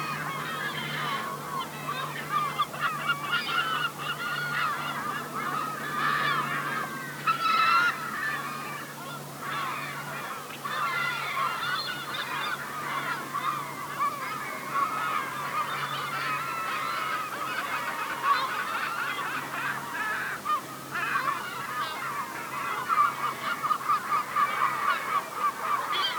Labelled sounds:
Kelp Gull (Larus dominicanus)